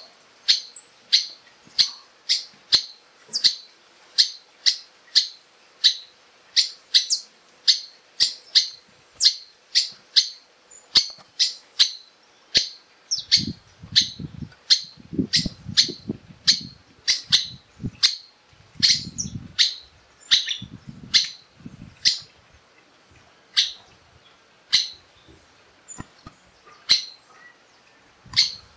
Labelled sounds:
Streaked Flycatcher (Myiodynastes maculatus)
- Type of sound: song